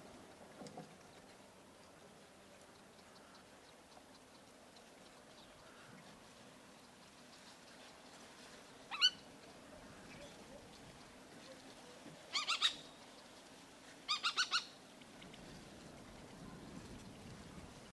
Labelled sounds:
Common Kestrel (Falco tinnunculus)